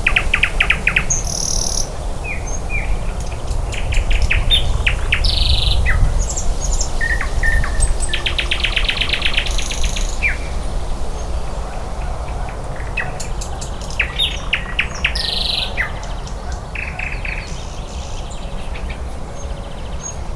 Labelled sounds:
Thrush Nightingale (Luscinia luscinia)
- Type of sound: song